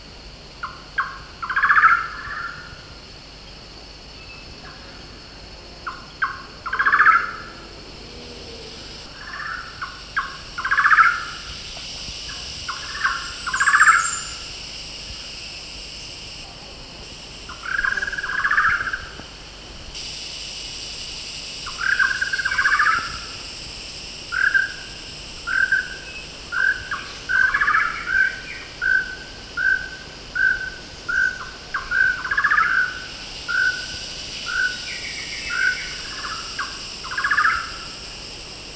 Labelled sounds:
Golden-naped Barbet (Psilopogon pulcherrimus)
- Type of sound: call, song
- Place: Mount Kinabalu, Mempening Trail, Sabah, Borneo, Malaysia
- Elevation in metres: 1700
- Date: 1982-11-13 13:30